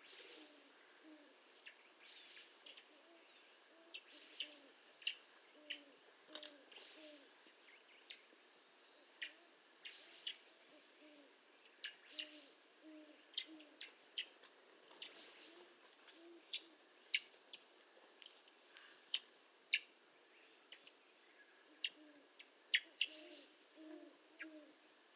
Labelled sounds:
Hermit Thrush (Catharus guttatus)
- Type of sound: call